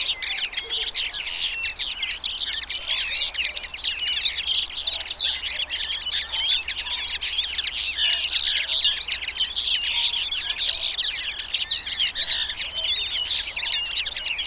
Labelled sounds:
Common Linnet (Linaria cannabina)
- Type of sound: subsong